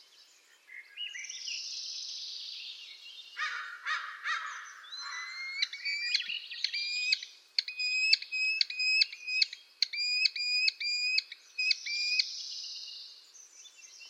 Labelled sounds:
Merlin (Falco columbarius)
- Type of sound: call